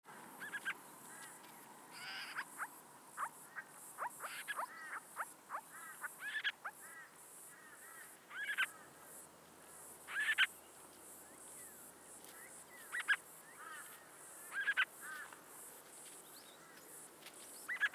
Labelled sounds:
Grey-crowned Babbler (Pomatostomus temporalis)
- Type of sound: call
- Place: Inglewood Qld, Australia
- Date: 2011-12-29 10:51